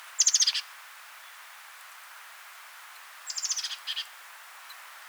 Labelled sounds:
Juniper Titmouse (Baeolophus ridgwayi)
- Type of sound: call
- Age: adult
- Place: Mount Byrant, Klamath County, Oregon, United States
- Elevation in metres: 1500
- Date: 2022-06-05 16:06